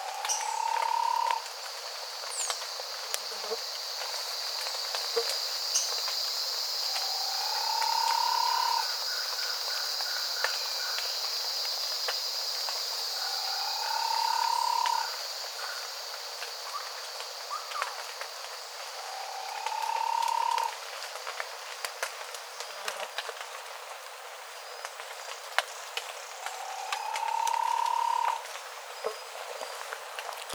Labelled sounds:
White-breasted Tapaculo (Eleoscytalopus indigoticus)
- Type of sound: song